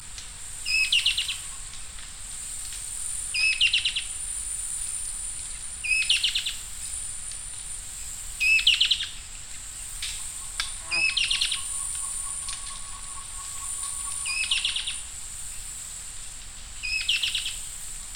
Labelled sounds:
Imeri Warbling Antbird (Hypocnemis flavescens)
- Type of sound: call
- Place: Junglaven area, Amazonas, Venezuela
- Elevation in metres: 100
- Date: 1993-11-01
- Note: ID certainty 100%. (Archiv. tape 5 side B track 21 seq. A)